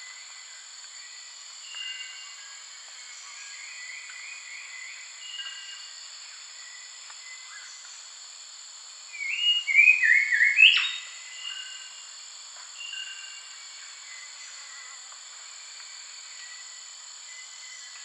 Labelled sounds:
Mangrove Whistler (Pachycephala cinerea)
- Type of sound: song